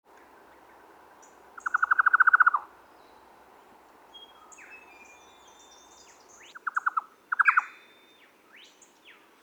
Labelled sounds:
Yellow-throated Honeyeater (Nesoptilotis flavicollis)
- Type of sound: song
- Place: Derwent Bridge, Walls of Jerusalem NP Tas, Australia
- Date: 2012-01-05 06:45